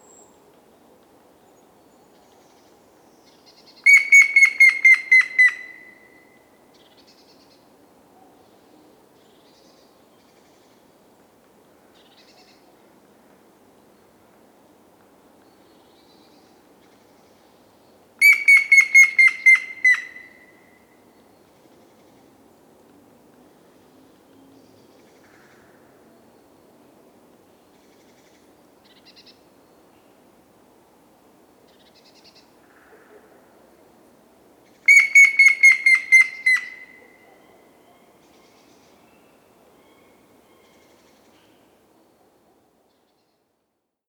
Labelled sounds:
Grey-headed Woodpecker (Picus canus)
- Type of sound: song